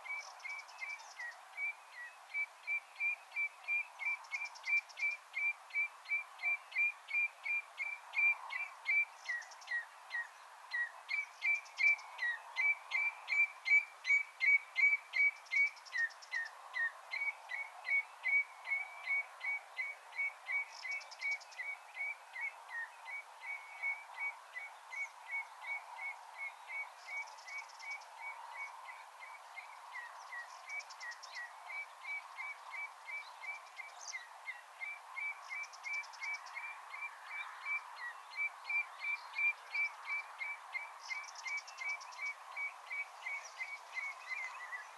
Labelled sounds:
Common Redshank (Tringa totanus)
- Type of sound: song